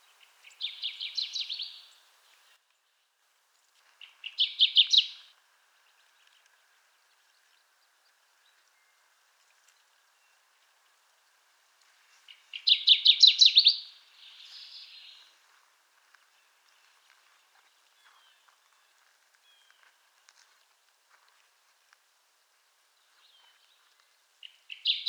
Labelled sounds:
Kirtland's Warbler (Setophaga kirtlandii)
- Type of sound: song